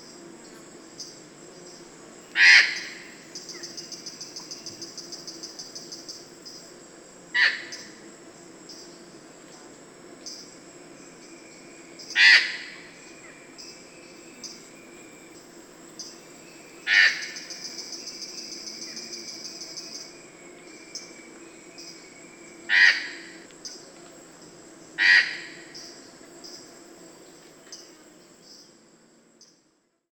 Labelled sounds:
Eclectus Parrot (Eclectus roratus)
- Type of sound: call